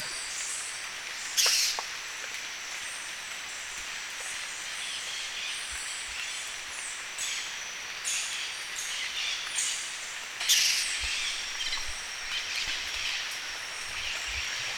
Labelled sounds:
Pacific Flatbill (Rhynchocyclus pacificus)
- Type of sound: call?
- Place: Reserva Mangaloma, Pichincha, Ecuador
- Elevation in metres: 800
- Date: 2010-12-28
- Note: Harsh rasping calls